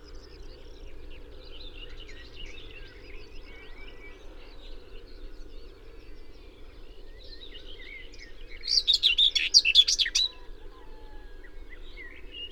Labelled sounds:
Common Whitethroat (Curruca communis)